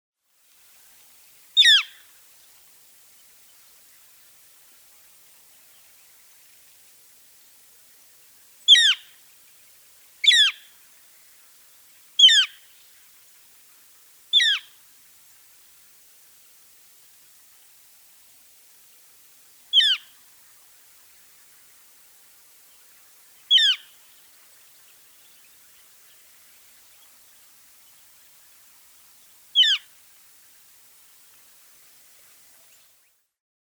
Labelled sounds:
Gilded Flicker (Colaptes chrysoides)
- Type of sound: call
- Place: Buenos Aires NWR, Pima County, Arizona, United States
- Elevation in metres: 1100
- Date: 2022-02-12 08:10